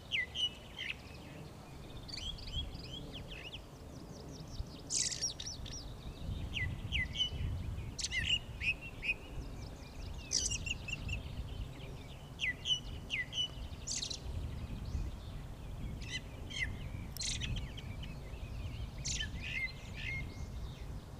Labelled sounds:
Ring Ouzel (Turdus torquatus)
- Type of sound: song